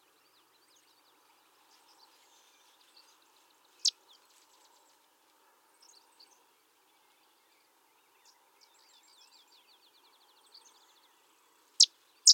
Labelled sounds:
Sedge Wren (Cistothorus stellaris)